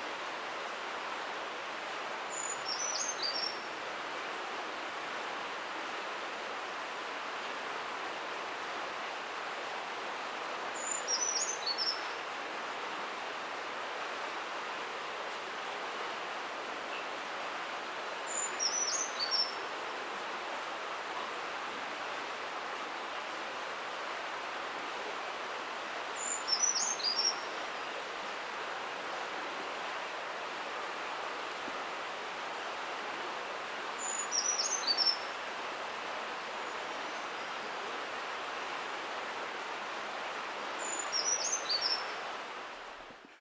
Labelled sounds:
Brown Creeper (Certhia americana)
- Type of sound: song